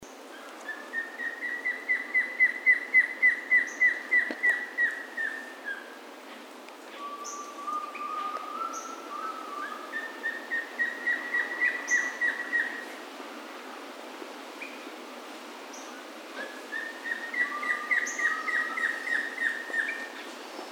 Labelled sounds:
Buff-throated Woodcreeper (Xiphorhynchus guttatus)
- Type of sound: song
- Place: La Habana, El Cutal, Beni dept., Bolivia
- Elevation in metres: 150
- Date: 2008-09-06 09:30